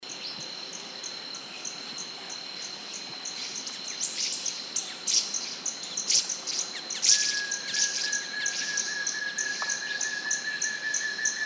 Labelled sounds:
Streaked Bulbul (Ixos malaccensis)
- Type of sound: flight call
- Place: Kubah National Park, nr Park HQ, Sarawak, Malaysia
- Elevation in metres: 180
- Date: 2014-02-18 05:39